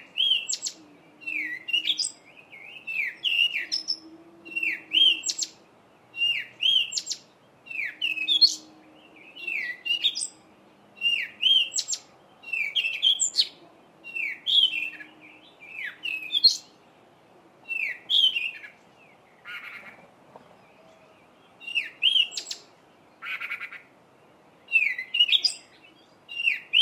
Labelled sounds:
Cape Robin-Chat (Cossypha caffra)
- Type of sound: song